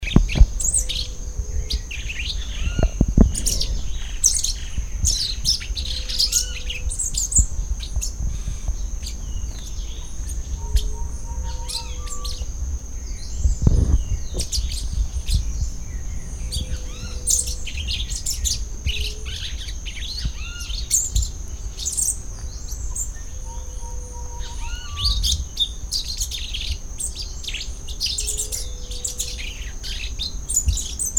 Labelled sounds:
Yellow-throated Euphonia (Euphonia hirundinacea)
- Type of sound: call
- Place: El Rodeo, Ciudad Colon, San Jose, Costa Rica
- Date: 2009-08-08